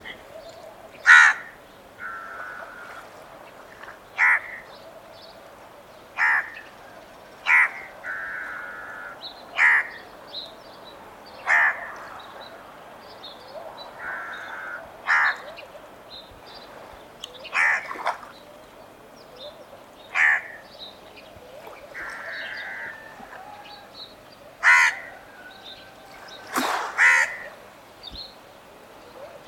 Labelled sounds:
House Crow (Corvus splendens)
- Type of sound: call
- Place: Dahab, Dahab, South Sinai Governorate, Egypt
- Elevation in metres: 10
- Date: 2024-03-31 05:54